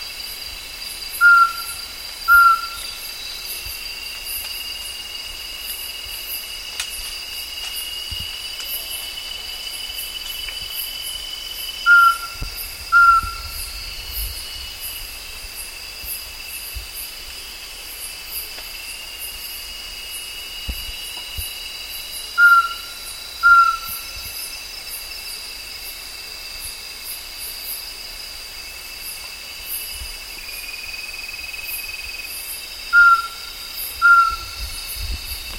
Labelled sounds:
Mountain Scops Owl (Otus spilocephalus)
- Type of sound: call